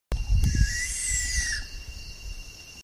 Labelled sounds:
Brown Wood Owl (Strix leptogrammica)
- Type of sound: call
- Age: juvenile
- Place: Titiwangsa Range, Malaysia
- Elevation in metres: 500
- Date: 2011-08-17 10:00